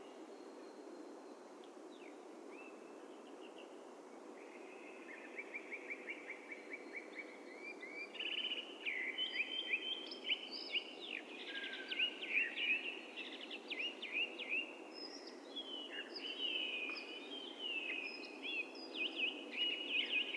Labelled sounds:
Chinese Blackbird (Turdus mandarinus)
- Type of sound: dawn song